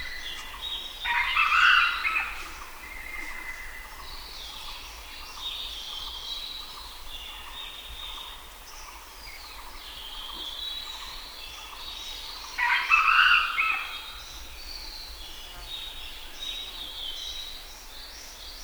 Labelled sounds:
Red Junglefowl (Gallus gallus)
- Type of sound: call
- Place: Corbett NP, Uttaranchal, India
- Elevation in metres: 600